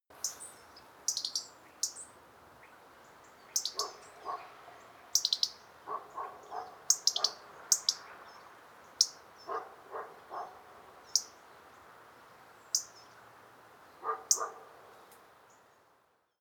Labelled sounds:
European Robin (Erithacus rubecula)
- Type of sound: call
- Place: Grand Poitiers, Vienne, Nouvelle-Aquitaine, France
- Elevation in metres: 110
- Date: 2020-11-06 11:30
- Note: Garden in urban area